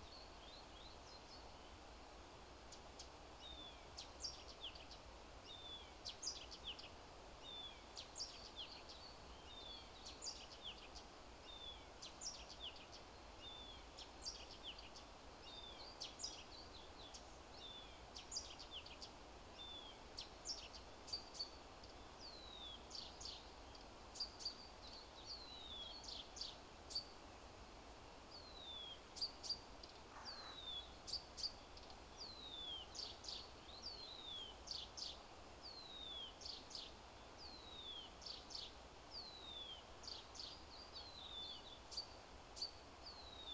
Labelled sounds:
Blyth's Reed Warbler (Acrocephalus dumetorum)
- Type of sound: song